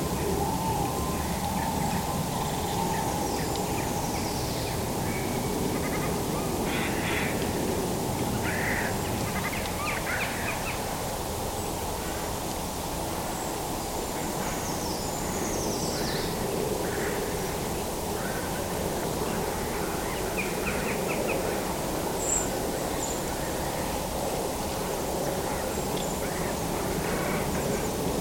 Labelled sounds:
Eurasian Jay (Garrulus glandarius)